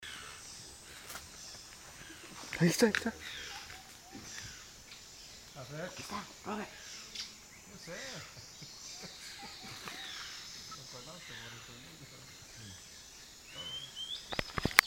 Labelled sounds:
Bicolored Antbird (Gymnopithys bicolor)
- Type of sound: call, song
- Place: Mábita, Gracias a Dios, Honduras
- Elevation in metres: 140
- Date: 2016-03-21 07:00